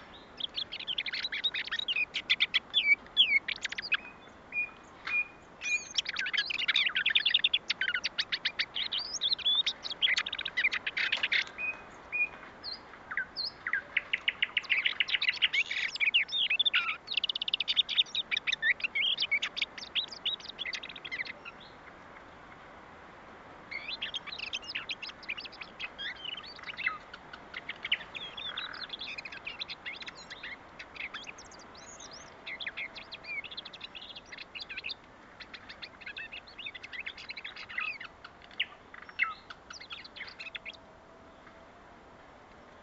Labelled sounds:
Lesser Whitethroat (Curruca curruca)
- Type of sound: song